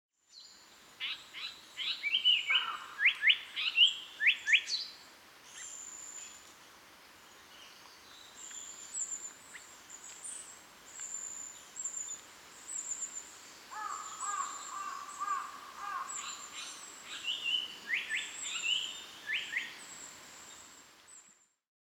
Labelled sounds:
Japanese Paradise Flycatcher (Terpsiphone atrocaudata)
- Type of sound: song
- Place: Mi-ike, Miyazaki Prefecture, Japan
- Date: 2015-05-23 14:00